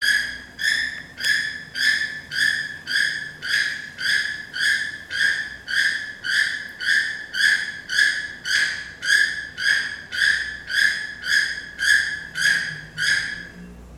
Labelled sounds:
Keel-billed Toucan (Ramphastos sulfuratus)
- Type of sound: call
- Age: adult
- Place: Coatzacoalcos, Coatzacoalcos Municipality, Veracruz, Mexico
- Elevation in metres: 20
- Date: 2018-06-13 17:00
- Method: in net
- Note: The bird was donated by a person in order to be in observation and later pass on to the authority for his transportation into a natural reserve for wild life located at Los Tuxtlas Veracruz, Mexico. Record sound was processed in the Raven Lite software for volume adjust and background noise removal